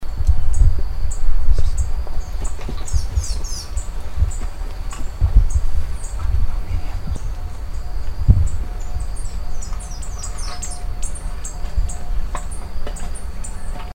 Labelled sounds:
Ochre-breasted Brushfinch (Atlapetes semirufus)
- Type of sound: song
- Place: Municipio El Calvario (Meta), Colombia
- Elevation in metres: 2100
- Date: 2012-03-03 08:52